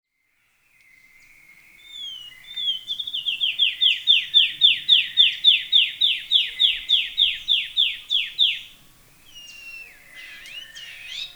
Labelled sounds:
Riverbank Warbler (Myiothlypis rivularis)
- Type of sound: canto
- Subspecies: rivularis
- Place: Reserva Volta Velha, Brazil
- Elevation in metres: 10
- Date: 2018-05-26 08:00